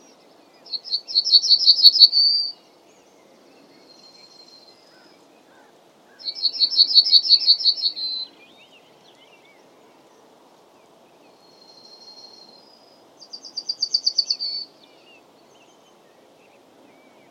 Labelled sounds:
Yellowhammer (Emberiza citrinella)